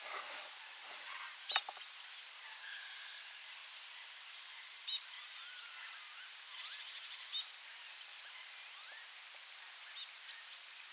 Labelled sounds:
Eurasian Blue Tit (Cyanistes caeruleus)
- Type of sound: alarm call
- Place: Lachaussée, Meuse, Grand Est, France
- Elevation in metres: 220
- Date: 2017-02-18 09:30